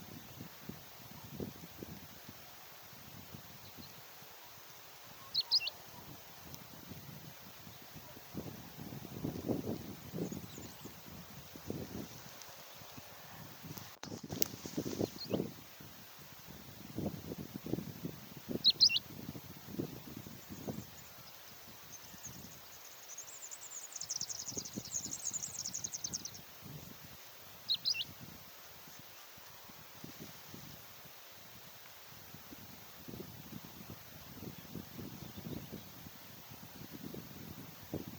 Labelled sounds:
Stubble Quail (Coturnix pectoralis)
- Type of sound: call